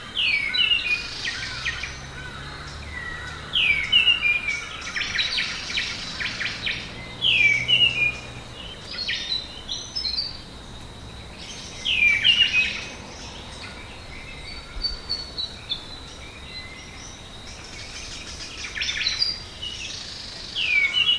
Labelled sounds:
Spotted Ground Thrush (Geokichla guttata)
- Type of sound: song